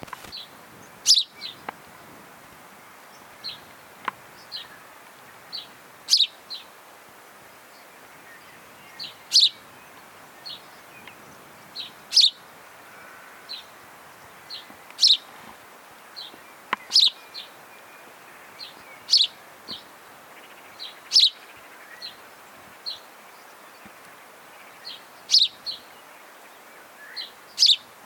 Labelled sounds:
House Sparrow (Passer domesticus)
- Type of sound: call, song
- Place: Power Head, County Cork, Ireland
- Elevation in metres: 10
- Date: 2018-04-08 15:30
- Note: Some calls that seemed to function as song given by a male bird with other House Sparrow calls heard in the background. High pass filter applied below 1kHz